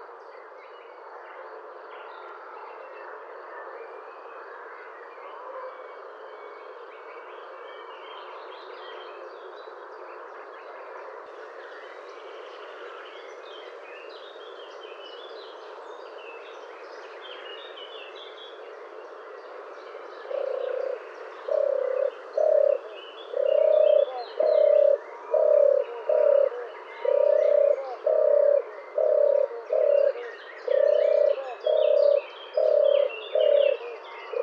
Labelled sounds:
European Turtle Dove (Streptopelia turtur)
- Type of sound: song